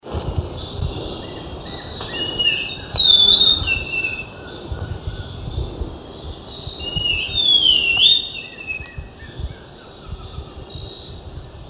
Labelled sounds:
Foothill Schiffornis (Schiffornis aenea)
- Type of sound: song
- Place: Morona-Santiago: w-slope Cord. de Cutucú, Ecuador
- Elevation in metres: 1380
- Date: 2002-08-17 06:10